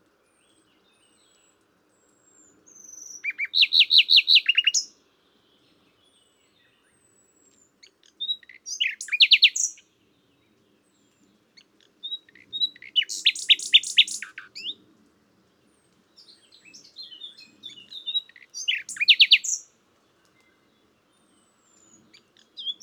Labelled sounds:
Common Nightingale (Luscinia megarhynchos)
- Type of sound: song